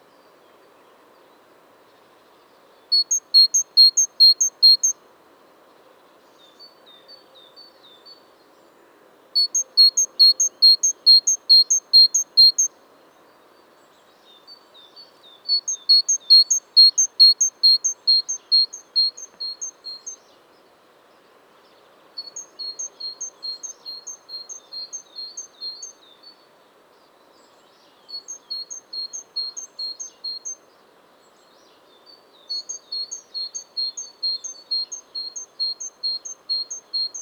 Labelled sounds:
Great Tit (Parus major)
- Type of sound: song